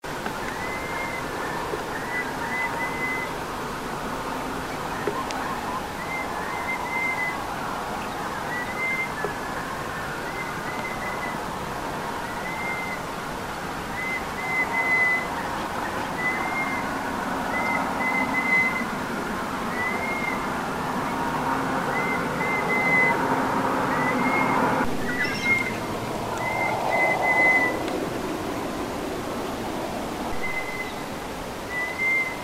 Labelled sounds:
Crested Shriketit (Falcunculus frontatus)
- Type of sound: song
- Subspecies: whitei
- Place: Beswick Creek, Roper Gulf Shire, Northern Territory, Australia
- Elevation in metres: 220
- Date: 2015-07-15 07:30